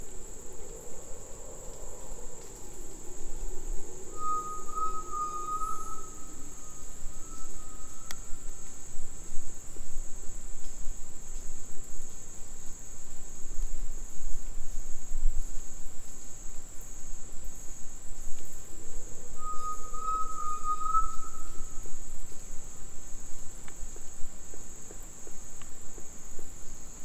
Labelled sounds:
Undulated Tinamou (Crypturellus undulatus)
- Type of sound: song
- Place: Reserva Natural Playa Guio, San José del Guaviare, Guaviare, Colombia
- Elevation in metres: 180
- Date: 2013-07-02 13:54